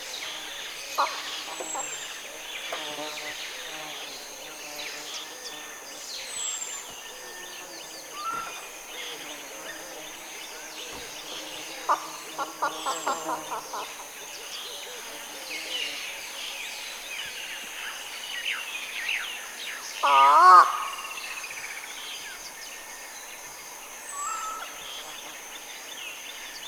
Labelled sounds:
Western Banded Snake Eagle (Circaetus cinerascens)
- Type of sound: call